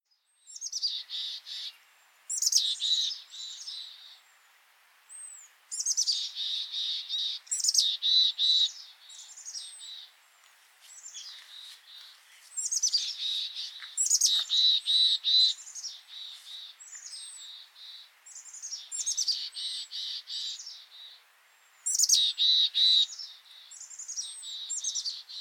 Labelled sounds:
Mountain Chickadee (Poecile gambeli)
- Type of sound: song
- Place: Summerland Ornamental Garden. Okanagan-Similkameen F (near Summerland), Okanagan-Similkameen, British Columbia, Canada
- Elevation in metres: 460
- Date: 2017-05-29 07:00